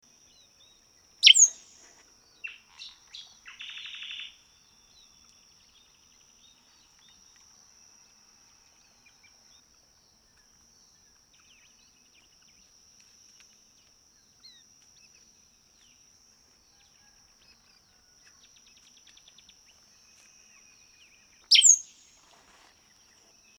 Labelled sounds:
New Caledonian Thicketbird (Cincloramphus mariae)
- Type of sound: call
- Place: Pote - Bouirou Road, France
- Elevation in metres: 240
- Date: 2015-12-19 07:50
- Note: an alternate call type from the same bird as in XC311910, in response to playback